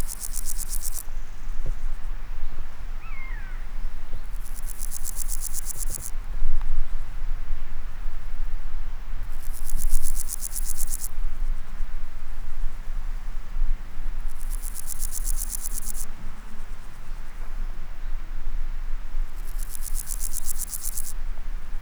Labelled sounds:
Meadow Grasshopper (Pseudochorthippus parallelus)
- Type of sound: calling song